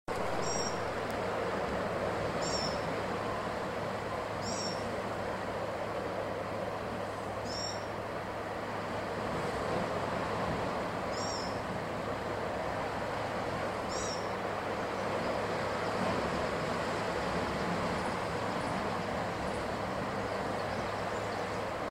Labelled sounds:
Anjouan Sunbird (Cinnyris comorensis)
- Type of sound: call, song
- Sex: male
- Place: Ouani, Anjouan, Comoros
- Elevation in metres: 10
- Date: 2014-12-11 05:00
- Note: Calling from a hibiscus bush in the hotel Al Amal garden at dawn